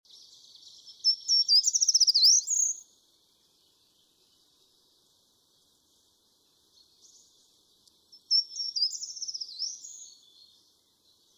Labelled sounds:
Short-toed Treecreeper (Certhia brachydactyla)
- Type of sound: call, song
- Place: Alnarpsparken, Alnarp, Skåne, Sweden
- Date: 2006-04-08